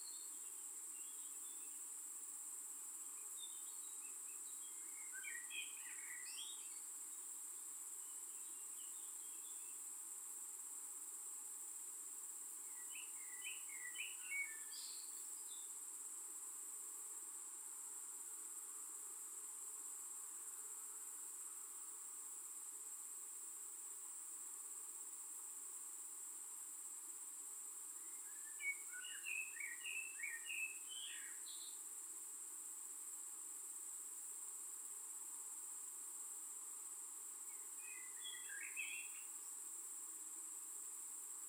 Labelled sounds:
Common Blackbird (Turdus merula)
- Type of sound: song